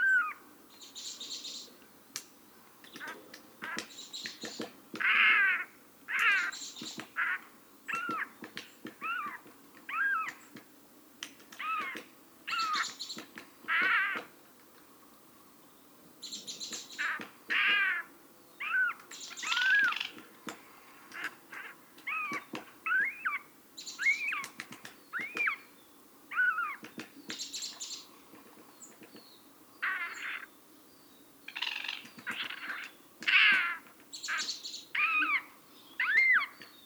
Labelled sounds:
Eurasian Jay (Garrulus glandarius)